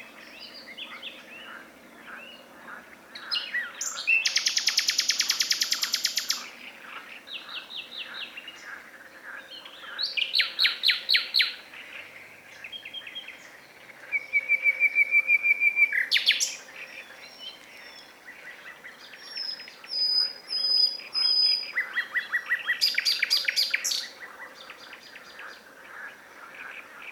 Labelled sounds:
Common Nightingale (Luscinia megarhynchos)
- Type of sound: song